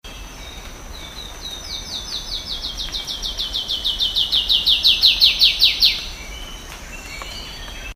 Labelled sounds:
Buff-rumped Warbler (Myiothlypis fulvicauda)
- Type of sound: song
- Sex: male
- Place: Arenal Observatory Lodge, Fortuna, Costa Rica
- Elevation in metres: 750
- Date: 2016-07-27 10:00
- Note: Hopping around and foraging in the underbrush about 30ft from me in mature forest, a few hundred meters from a stream. Weather was overcast with off and on rain. Amplified with Audacity